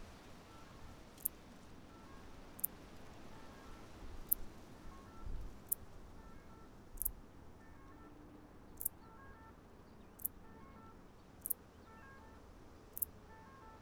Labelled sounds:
Perez's Saddle Bush-cricke (Parasteropleurus perezii)
- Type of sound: calling song